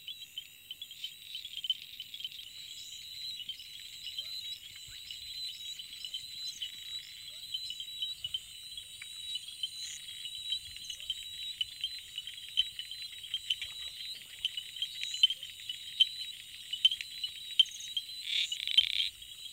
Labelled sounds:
Variable Reed Frog (Hyperolius concolor)